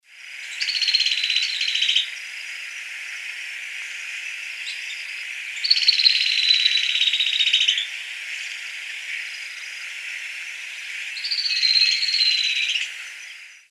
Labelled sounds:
Rufous-breasted Leaftosser (Sclerurus scansor)
- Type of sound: song
- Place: Salerno, Itapua, Paraguay
- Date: 2001-10-23